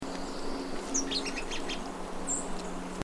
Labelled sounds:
Golden-crowned Sparrow (Zonotrichia atricapilla)
- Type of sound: call
- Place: Hovey Rd, Central Saanich, Vancouver Island, BC, Canada
- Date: 2013-01-26 13:13